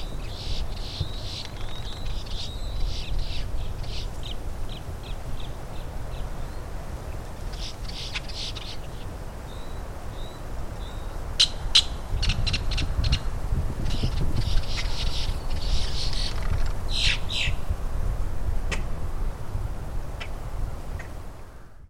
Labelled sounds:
Boat-tailed Grackle (Quiscalus major)